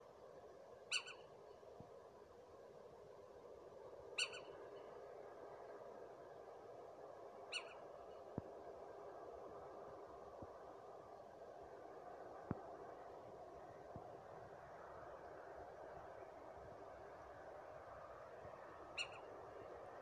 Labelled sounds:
Little Owl (Athene noctua)
- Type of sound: call
- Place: Kupina, Općina Oprisavci, Brodsko-posavska županija, Croatia
- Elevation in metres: 80
- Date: 2020-10-17 22:30